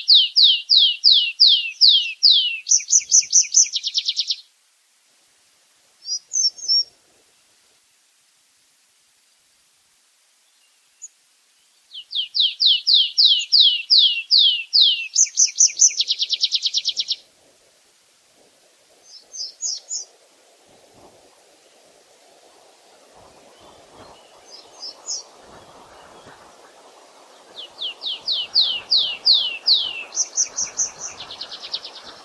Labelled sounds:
Tree Pipit (Anthus trivialis)
- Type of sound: song